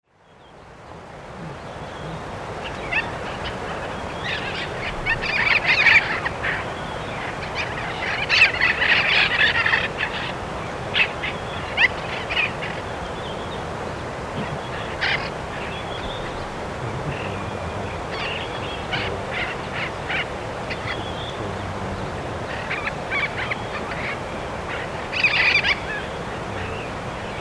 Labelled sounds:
Yellow-eared Parrot (Ognorhynchus icterotis)
- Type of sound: call, calls
- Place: Cotopaxi: Las Palmas, Ecuador
- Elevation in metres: 2340
- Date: 1995-08-08 18:30